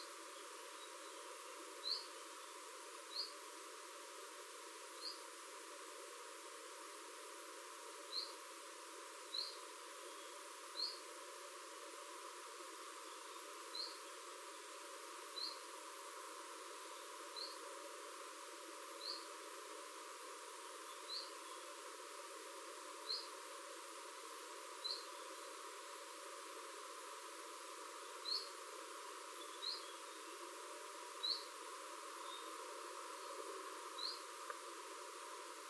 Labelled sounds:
Common Chiffchaff (Phylloscopus collybita)
- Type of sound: call